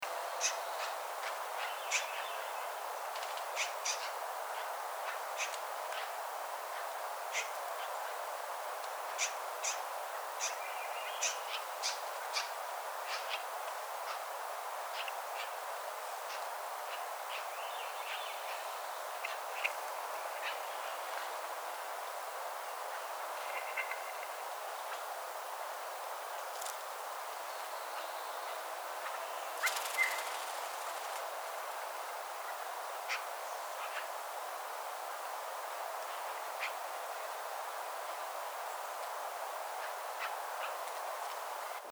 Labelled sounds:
Canada Jay (Perisoreus canadensis)
- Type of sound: call
- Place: Keenes Horse Camp/ Muddy Meadows Area, Skamania County, Washington, United States
- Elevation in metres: 1300
- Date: 2015-06-17 18:48